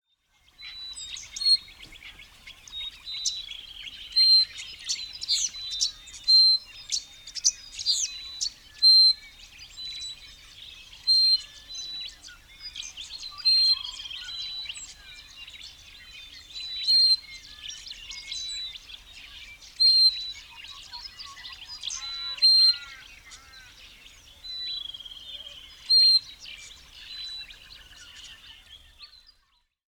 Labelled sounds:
Black Honeyeater (Sugomel niger)
- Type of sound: song
- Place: Yathong Nature Reserve, Eastern Boundary, New South Wales, Australia
- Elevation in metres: 190
- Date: 2021-10-05 17:30